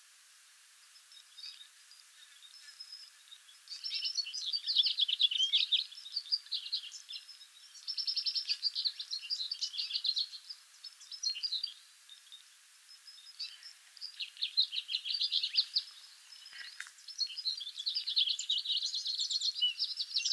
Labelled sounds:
Lawrence's Goldfinch (Spinus lawrencei)